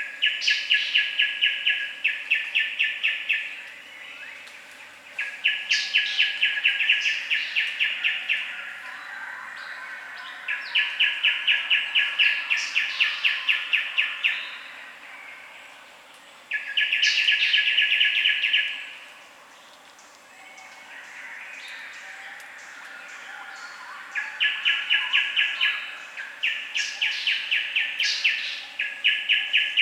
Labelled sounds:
Pin-striped Tit-Babbler (Mixornis gularis)